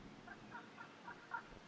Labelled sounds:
Northern Raven (Corvus corax)
- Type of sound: flight call
- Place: Saint-Gènes-Champespe, Puy-de-Dôme, Auvergne-Rhône-Alpes, France
- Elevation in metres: 1000
- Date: 2019-04-21 08:00